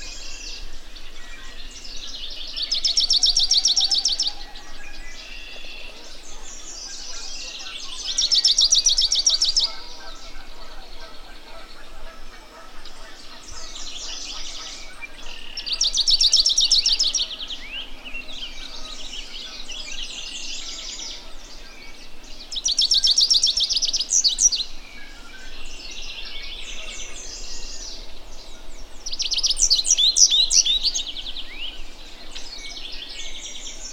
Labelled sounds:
American Goldfinch (Spinus tristis)
- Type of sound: song